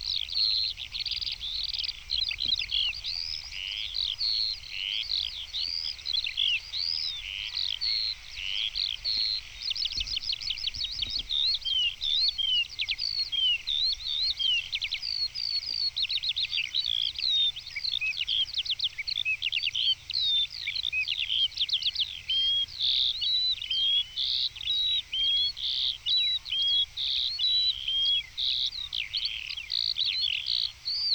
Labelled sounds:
Eurasian Skylark (Alauda arvensis)
- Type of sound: song